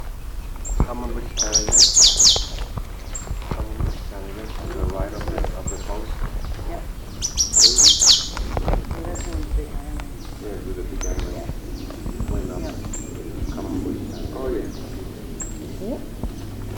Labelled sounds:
Ochre-breasted Brushfinch (Atlapetes semirufus)
- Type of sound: song
- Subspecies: denisei
- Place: Henri Pittier Nat. Park, Venezuela
- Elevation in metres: 1200
- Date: 2000-05-02
- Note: Choroni Road